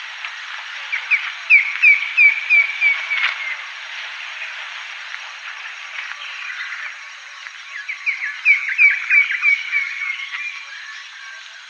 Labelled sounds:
Blue-breasted Kingfisher (Halcyon malimbica)
- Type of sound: call
- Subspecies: forbesi
- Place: Aboabo, Ghana
- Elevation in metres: 200
- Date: 2012-03-12 17:36